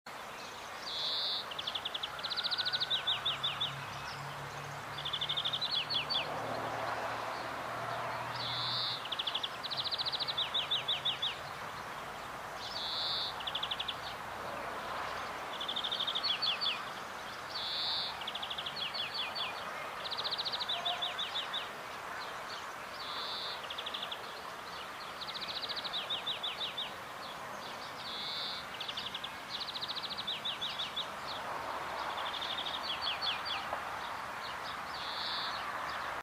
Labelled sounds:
European Greenfinch (Chloris chloris)
- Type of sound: song
- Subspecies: aurantiiventris
- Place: parque porzuna, mairena del aljarafe, sevilla, andalucía, Spain
- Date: 2015-05-05